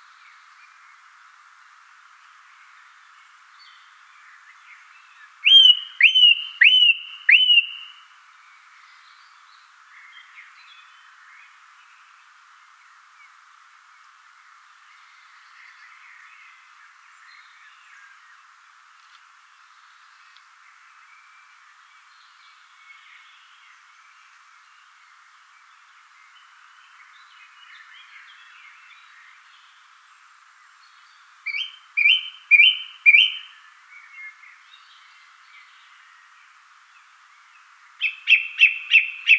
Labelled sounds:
Song Thrush (Turdus philomelos)
- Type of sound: song